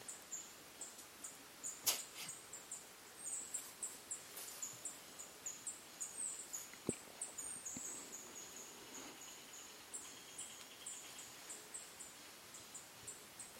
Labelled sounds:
Red-faced Crimsonwing (Cryptospiza reichenovii)
- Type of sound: call
- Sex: female
- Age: juvenile
- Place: Seldomseen, Vumba, Zimbabwe
- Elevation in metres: 1600
- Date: 2015-05-15 14:00
- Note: Calls given by a small party of females and juveniles